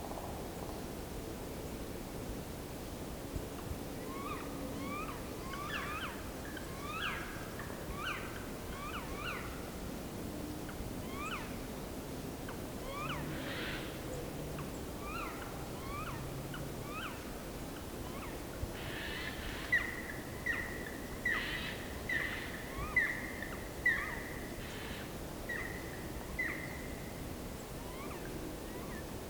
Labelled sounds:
Black Woodpecker (Dryocopus martius)